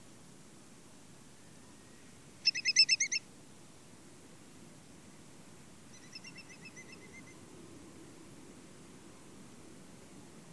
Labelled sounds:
Eurasian Whimbrel (Numenius phaeopus)
- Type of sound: nocturnal flight call
- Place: Coddstown, Wexford, County Wexford, Ireland
- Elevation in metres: 0
- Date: 2022-04-27 00:00